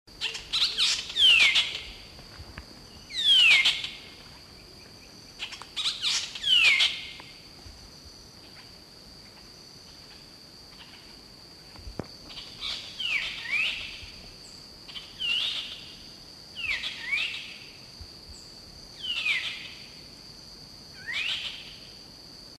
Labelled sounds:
Black-bellied Cuckooshrike (Edolisoma montanum)
- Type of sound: song
- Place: Lake Habbema trek, Snow Mountains, Papua, Indonesia